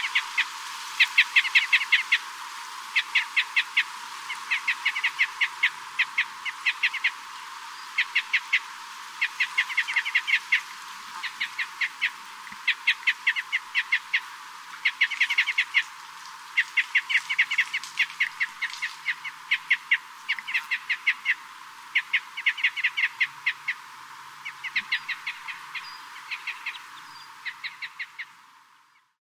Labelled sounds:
Red Crossbill (Loxia curvirostra)
- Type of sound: call